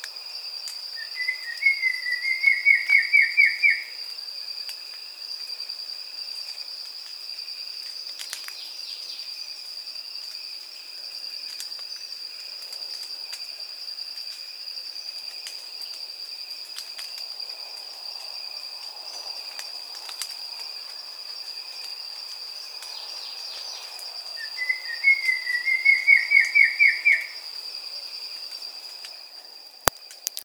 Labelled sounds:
White-browed Antpitta (Hylopezus ochroleucus)
- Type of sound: song